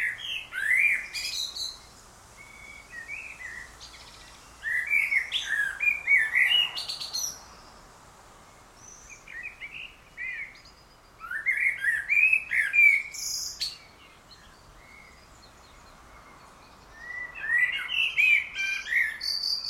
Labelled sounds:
Common Blackbird (Turdus merula)
- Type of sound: song